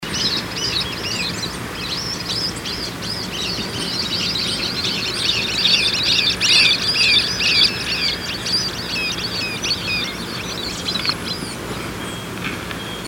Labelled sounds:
White-collared Swift (Streptoprocne zonaris)
- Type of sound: flight call
- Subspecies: subtropicalis
- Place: Napo: pass of Cord. de los Guacamayos, Ecuador
- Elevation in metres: 2300
- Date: 1990-11-29